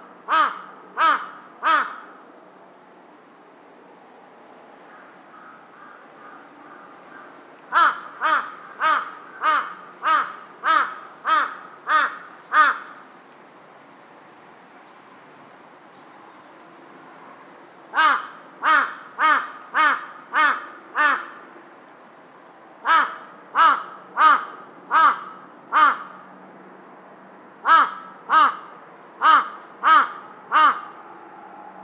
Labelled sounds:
Large-billed Crow (Corvus macrorhynchos)
- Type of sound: call